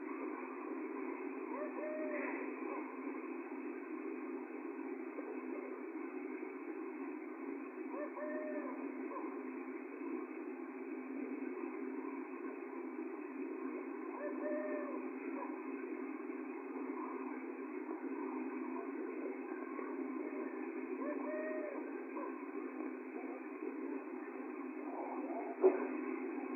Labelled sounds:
Eurasian Collared Dove (Streptopelia decaocto)
- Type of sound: song
- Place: Bobingen / Schwettinger -in Bayern, Germany
- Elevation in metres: 500
- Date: 2021-08-16